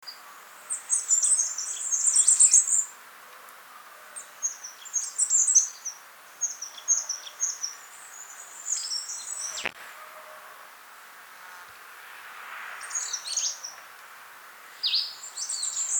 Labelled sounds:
Goldcrest (Regulus regulus)
- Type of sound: song
- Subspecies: teneriffae
- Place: Chanajiga Laurel forest, Tenerife, Canary Islands., Spain
- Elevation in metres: 1100
- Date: 2010-03-07 14:53
- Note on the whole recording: For some authors Tenerife Kinglet is a full species